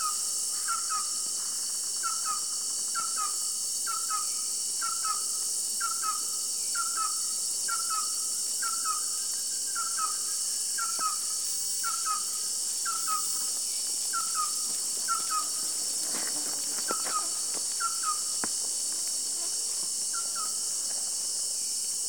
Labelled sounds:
Chestnut-headed Crake (Rufirallus castaneiceps)
- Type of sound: song